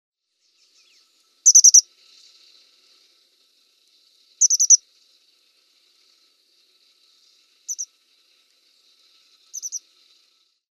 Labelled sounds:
Brown Accentor (Prunella fulvescens)
- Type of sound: call
- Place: Monastery south of Lhasa, China
- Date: 2019-07-23 17:00